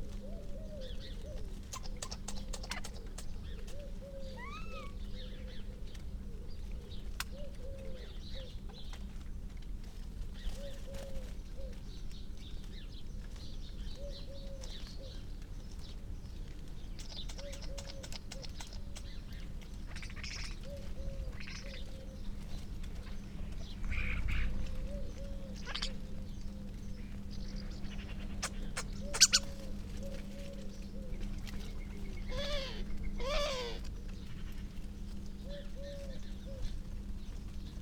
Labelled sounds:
Common Starling (Sturnus vulgaris)